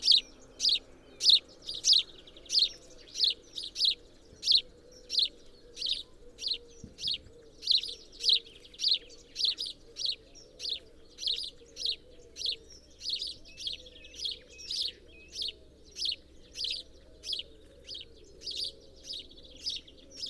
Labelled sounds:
House Sparrow (Passer domesticus)
- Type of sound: call
- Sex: female, male
- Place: Ryedale District (near Helperthorpe), North Yorkshire, England, United Kingdom
- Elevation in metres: 80
- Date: 2013-06-13 05:08